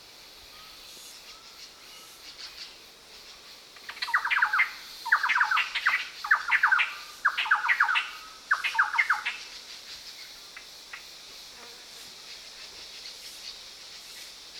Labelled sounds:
Thrush-like Wren (Campylorhynchus turdinus)
- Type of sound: song
- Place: San Joaquin (near Puerto Ustarez), Mamore, Departamento del Beni, Bolivia
- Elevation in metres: 140
- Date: 2022-01-27 11:25